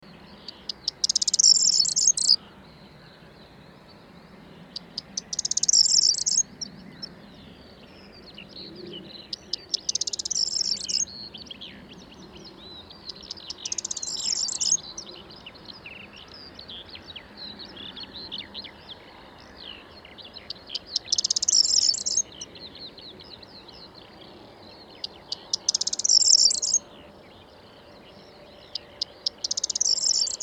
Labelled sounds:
Corn Bunting (Emberiza calandra)
- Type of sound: song
- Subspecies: calandra
- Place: Prunay-sur-Essonne, Essonne, Île-de-France, France
- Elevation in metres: 110
- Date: 2016-03-11 09:00